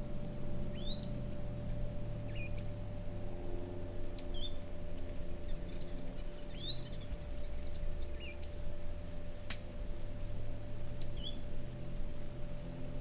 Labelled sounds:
Grey-browed Brushfinch (Arremon assimilis)
- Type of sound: song